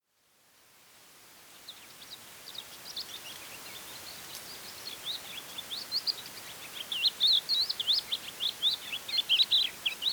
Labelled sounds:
Thekla's Lark (Galerida theklae)
- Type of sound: imitation, song
- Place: Tanoeiro, Castro Marim, Faro, Portugal
- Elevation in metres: 80
- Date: 2020-02-17 17:29
- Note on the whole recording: Recorder left to record in the garden. Recorder: Zoom H1n. Windscreen: Zoom WSU-1 Editing: Audacity (High-pass filter 2000Hz/6dB, sound normalized to -3dB)